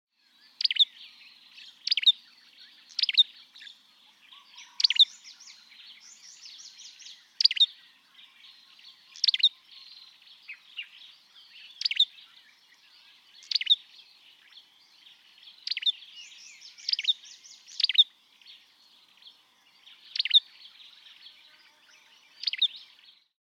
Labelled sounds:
Ashy Tailorbird (Orthotomus ruficeps)
- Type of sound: song
- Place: Kuala Selangor, Selangor, Malaysia
- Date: 2014-06-09 07:30